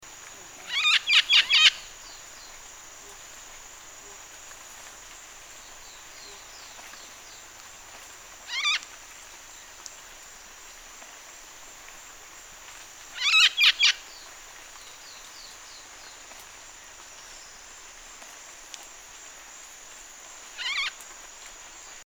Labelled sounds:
Red-fan Parrot (Deroptyus accipitrinus)
- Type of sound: call
- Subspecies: accipitrinus
- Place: Mitu, Vaupes, Colombia
- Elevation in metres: 190
- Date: 2011-06-10 11:00
- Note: natural vocalization; calls from one or two of a group of six